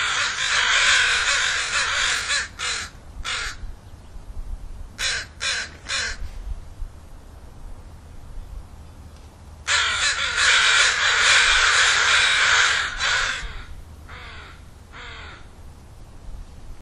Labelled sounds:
American Crow (Corvus brachyrhynchos)
- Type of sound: call